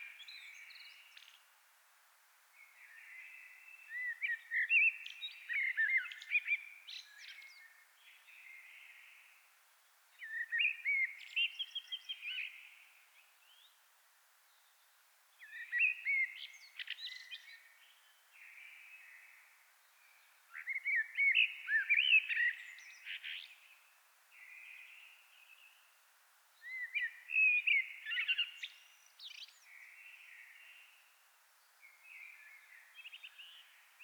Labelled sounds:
Common Blackbird (Turdus merula)
- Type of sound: song